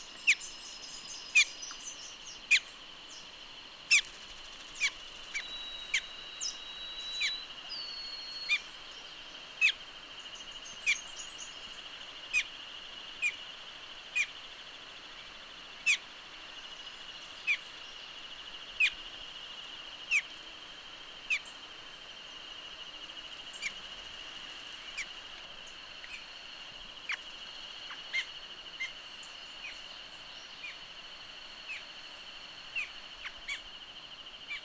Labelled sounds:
Red-bellied Grackle (Hypopyrrhus pyrohypogaster)